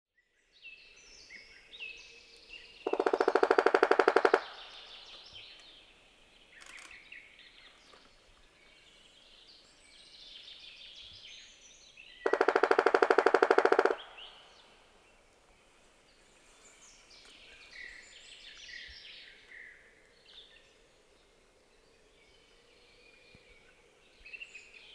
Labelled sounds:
Eurasian Three-toed Woodpecker (Picoides tridactylus)
- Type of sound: drumming
- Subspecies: tridactylus
- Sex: female
- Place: Heby, Uppsala, Sweden
- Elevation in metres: 70
- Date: 2014-04-20 06:30